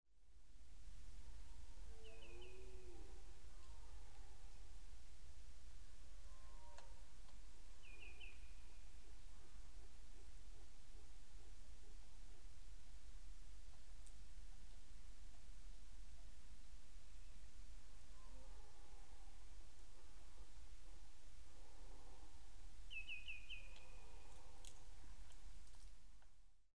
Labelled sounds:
Common Greenshank (Tringa nebularia)
- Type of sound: call
- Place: Akcja Siemianowka Bird Ringing Station (near Siemianowka), Podlaskie Voivodeship, Poland
- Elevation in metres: 150
- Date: 2021-09-26 04:00